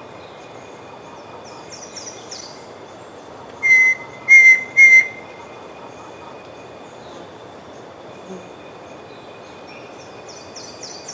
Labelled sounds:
White-bellied Antpitta (Grallaria hypoleuca)